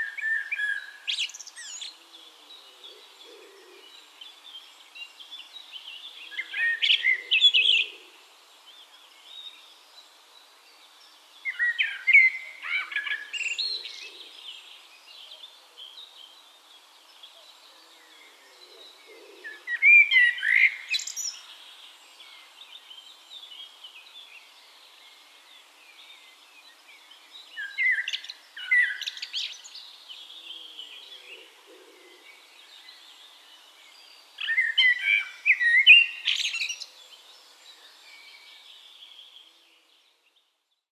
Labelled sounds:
Common Blackbird (Turdus merula)
- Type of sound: song